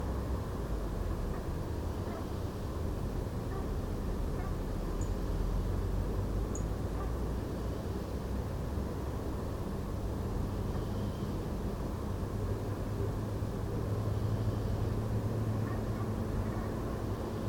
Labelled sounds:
Brant Goose (Branta bernicla)
- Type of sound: nocturnal flight call
- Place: Arrondissement de Caen (near Feuguerolles-Bully), Calvados, Normandie, France
- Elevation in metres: 60
- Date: 2021-10-09 02:25